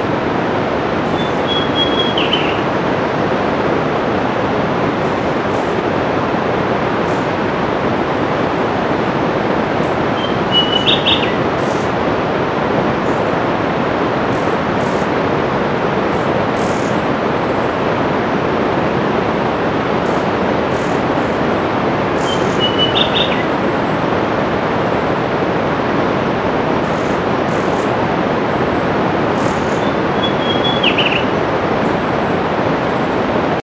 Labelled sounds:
Grey-bellied Tesia (Tesia cyaniventer)
- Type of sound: song